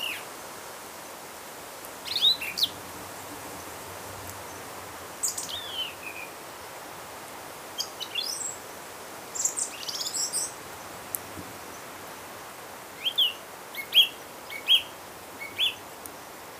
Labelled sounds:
Song Thrush (Turdus philomelos)
- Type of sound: song